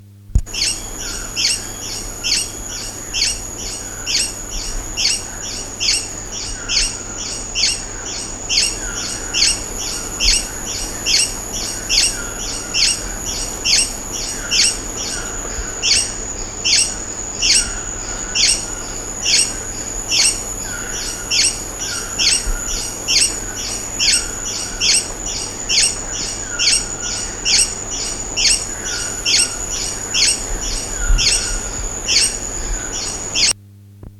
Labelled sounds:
White-whiskered Hermit (Phaethornis yaruqui)
- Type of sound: song
- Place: Bilsa Research Station, Ecuador
- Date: 2002-10-09 16:54
- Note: Perch height 1 m. Distance to mike: 5 m. series of songs from single male at a lek. Habitat: Evergreen foothill forest. Ref: EC4B214